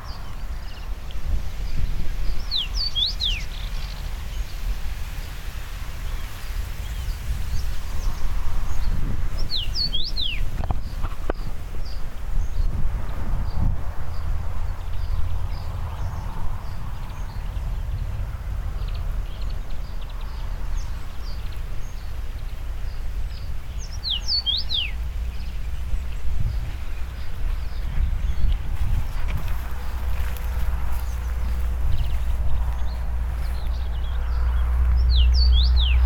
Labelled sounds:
Common Rosefinch (Carpodacus erythrinus)
- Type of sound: song